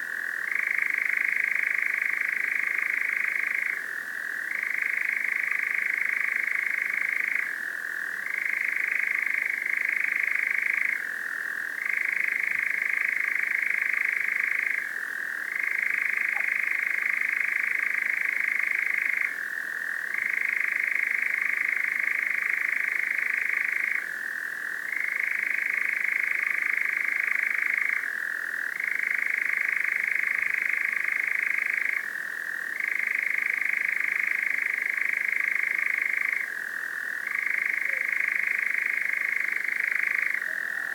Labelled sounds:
European Nightjar (Caprimulgus europaeus)
- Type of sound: song